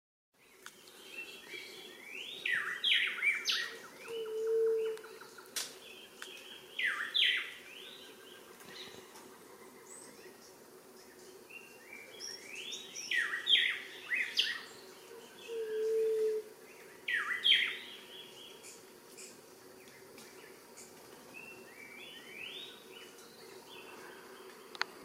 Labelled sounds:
Rosy Thrush-tanager (Rhodinocichla rosea)
- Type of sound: song
- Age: adult
- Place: Cabo Corrientes, Jalisco, Mexico
- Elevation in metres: 600
- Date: 2021-04-26 09:00